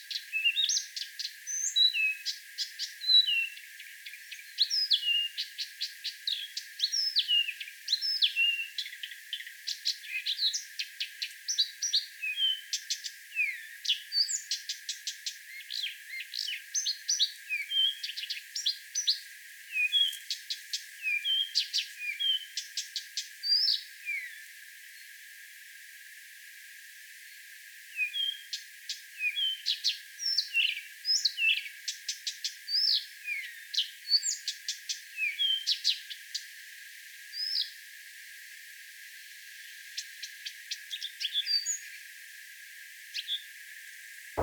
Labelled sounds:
Blyth's Reed Warbler (Acrocephalus dumetorum)
- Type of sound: song